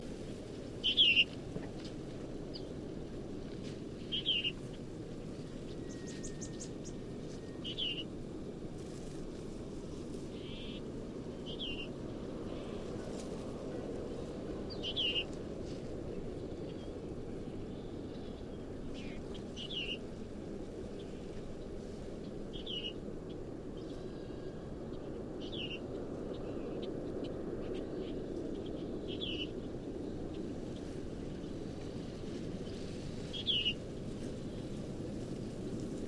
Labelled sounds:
Grey-crowned Yellowthroat (Geothlypis poliocephala)
- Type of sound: call
- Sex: female
- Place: Minatitlan, refineria de SAnta Alejandrina, Veracruz, Mexico
- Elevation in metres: 40
- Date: 2016-06-03 10:00